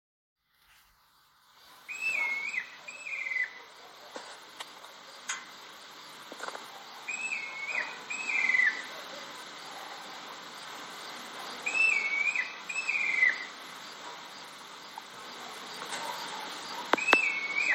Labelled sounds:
Montane Nightjar (Caprimulgus poliocephalus)
- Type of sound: nocturnal flight call
- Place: Lanet (near Nakuru), Nakuru Muni., Nakuru County, Kenya
- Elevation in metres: 1800
- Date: 2021-02-07 01:30
- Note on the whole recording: Only heard at night